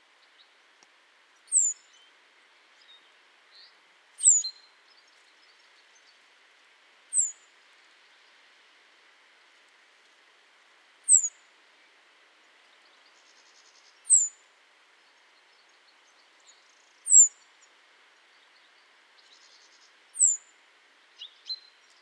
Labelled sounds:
Cirl Bunting (Emberiza cirlus)